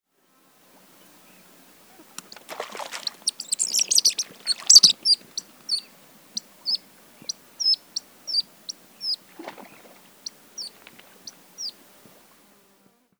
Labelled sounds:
Pied Kingfisher (Ceryle rudis)
- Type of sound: call
- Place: Vaalkop Dam, Bird Sanctuary section, North West, South Africa
- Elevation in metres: 1000
- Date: 2016-12-23 07:30
- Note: A bird diving into the water and then returning to his waiting mate with excited calls. Splashes can be heard clearly as the bird dives for a small fish